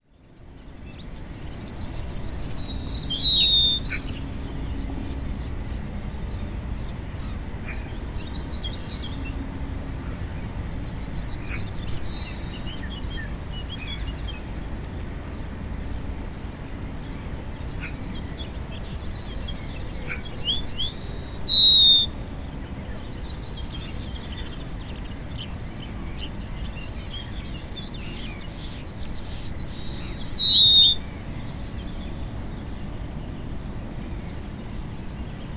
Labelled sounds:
Yellowhammer (Emberiza citrinella)
- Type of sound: song
- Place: Krčmaň, Olomouc, Olomoucký kraj, Czech Republic
- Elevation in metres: 200
- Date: 2019-06-02 08:30